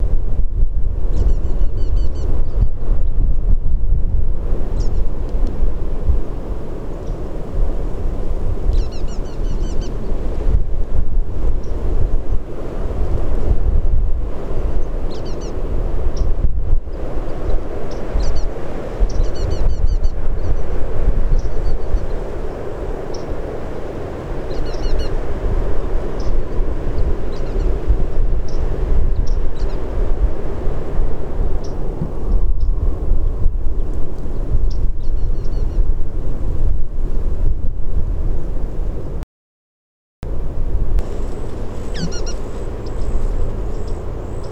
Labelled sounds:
Brown-headed Nuthatch (Sitta pusilla)
- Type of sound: call, song
- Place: Bald Point State Park, Saint Teresa, Franklin County, Florida, United States
- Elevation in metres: 10
- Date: 2024-01-06 12:30
- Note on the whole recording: Two consecutive recordings combined, with a 1-second break when 23 seconds of silence removed from the first, and another break before the second, but otherwise unmodified. Small flock of 4-6 Brown-headed Nuthatches in small trees in dune area. The first recording was made in a tree downwind of microphone when birds were flying into that tree from upwind; then when they had moved on, microphone was directed in opposite direction, upwind, to record birds in a different tree. They were foraging on trunk, branches and in terminal pine needle clusters, very actively, and although in the same tree appeared to move independently of each other. Temp. in 60s, sunny, mostly calm wind. Beach facing Gulf of Mexico 20 meters upwind, where there were Willets and Sanderlings. Many Yellow-rumped Warblers in dune area. Later encountered another troupe of Brown-headed Nuthatches along trail and those recordings will be submitted separately